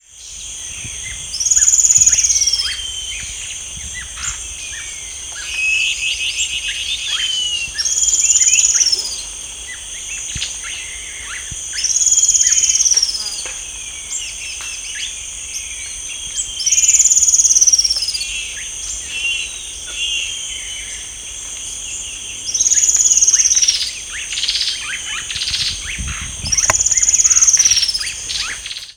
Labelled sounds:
Brown-bellied Stipplethroat (Epinecrophylla gutturalis)
- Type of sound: song
- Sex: male
- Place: Ramal Pau de Rosa, Manaus, Amazonas, Brazil
- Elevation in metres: 90
- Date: 2019-03-23 14:30
- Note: Two birds kept low in a dense roadside bush, inside the forest